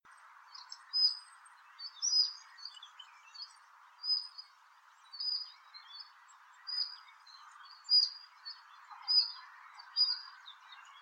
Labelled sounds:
Collared Flycatcher (Ficedula albicollis)
- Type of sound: call
- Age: adult
- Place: Osijek, Općina Osijek, Osječko-baranjska županija, Croatia
- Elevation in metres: 80
- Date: 2021-04-23 10:00
- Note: high pass filter, noise reduction; with Anita Rakitić same bird as XC641850, XC657643, XC657645